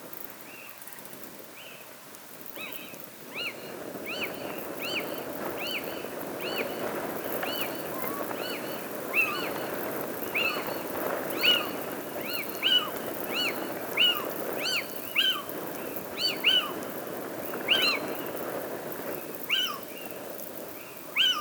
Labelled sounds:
Little Owl (Athene noctua)
- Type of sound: call, song
- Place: Villepreux, Yvelines, Île-de-France, France
- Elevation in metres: 80
- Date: 2020-03-22 00:00